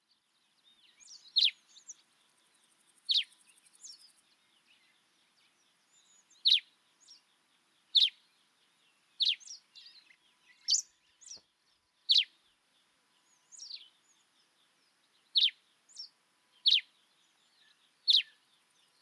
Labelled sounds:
Kenya Sparrow (Passer rufocinctus)
- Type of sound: call
- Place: Swara Plains Conservancy, Lukenya, Machakos County, Kenya
- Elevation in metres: 1600
- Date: 2020-02-01 10:45
- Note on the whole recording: 2 birds calling while perched on top of a bush